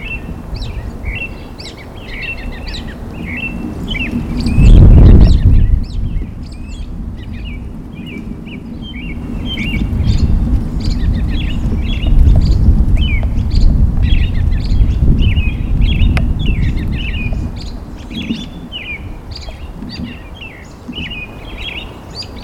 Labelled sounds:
American Robin (Turdus migratorius)
- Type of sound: call